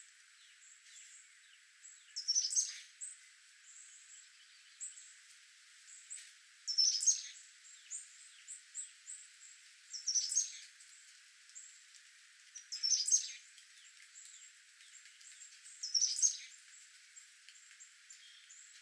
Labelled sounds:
Carolina Chickadee (Poecile carolinensis)
- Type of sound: song
- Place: Alachua, Alachua County, Florida, United States
- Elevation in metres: 40
- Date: 2017-01-01 11:30
- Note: High pass filter to remove traffic noise and clipped to just this bird, otherwise un-modified. Typical US sub-urban environment, in fact this was recorded on my front porch. Mix of sub-urban yards. Did not see bird. added: Identified as gargle call of Carolina Chickadee (Poecile carolinensis)